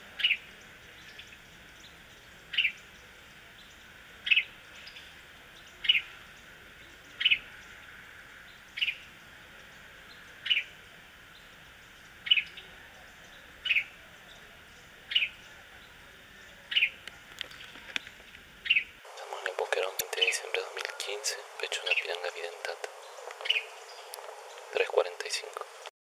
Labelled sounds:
Flame-colored Tanager (Piranga bidentata)
- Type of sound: call